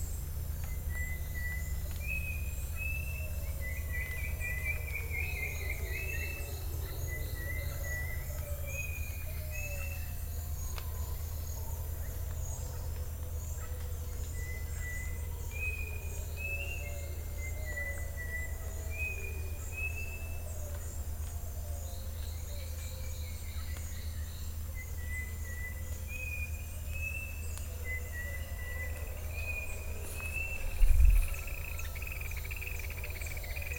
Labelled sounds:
Yellow-backed Oriole (Icterus chrysater)
- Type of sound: song
- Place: Pipeline Road, Soberania National Park, Panama
- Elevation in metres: 70
- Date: 2017-05-06 05:51
- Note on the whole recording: The oriole was singing up in the canopy, out of view in the early-morning semi-darkness. Background songs include those of Plain-brown Woodcreeper starting at 0:29, Northern Barred Woodcreeper at 1:27, 1:42, and 2:00, one hoot of Mottled owl at 1:42, and Olivaceous Flatbill at 2:30